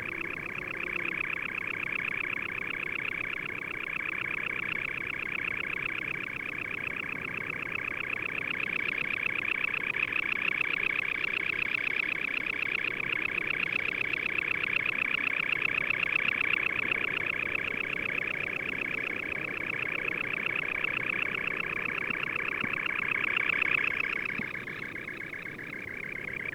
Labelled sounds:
Semipalmated Sandpiper (Calidris pusilla)
- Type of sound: song